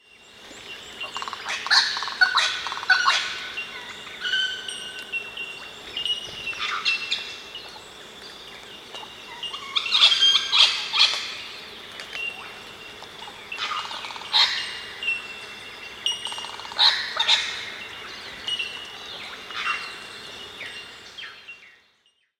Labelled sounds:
Little Wattlebird (Anthochaera chrysoptera)
- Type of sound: song
- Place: Dharug National Park (near Gunderman), New South Wales, Australia
- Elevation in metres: 220
- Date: 2015-03-20 08:00